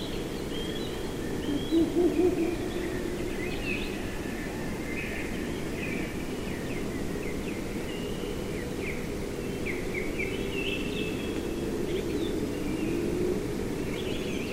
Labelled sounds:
Ural Owl (Strix uralensis)